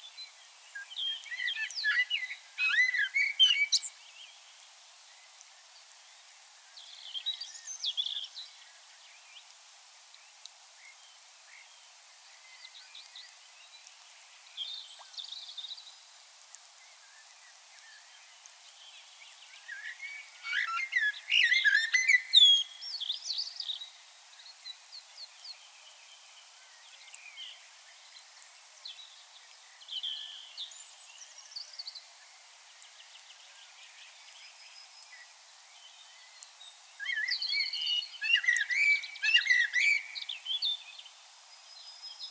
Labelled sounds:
Common Blackbird (Turdus merula)